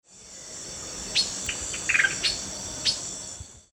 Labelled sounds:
Rusty-fronted Tody-Flycatcher (Poecilotriccus latirostris)
- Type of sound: call
- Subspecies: caniceps
- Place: Pastaza: Canelos, Ecuador
- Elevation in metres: 500
- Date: 1996-09-19 13:45